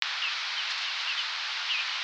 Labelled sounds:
Western Bluebird (Sialia mexicana)
- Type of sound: call
- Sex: female, male
- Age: adult
- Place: Camp Polk Meadow Preserve, Sisters, Deschutes County, Oregon, United States
- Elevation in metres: 900
- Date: 2020-02-29 14:06